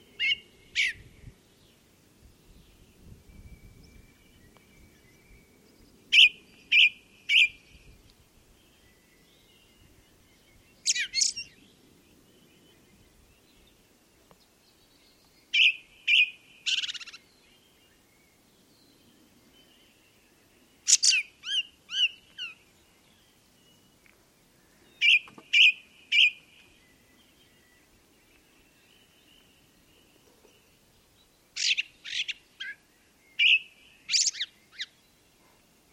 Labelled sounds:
Ring Ouzel (Turdus torquatus)
- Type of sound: song
- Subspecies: alpestris
- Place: Saint-Pierre-de-Chartreuse, Isère, Auvergne-Rhône-Alpes, France
- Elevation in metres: 1600
- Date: 2015-05-24 10:30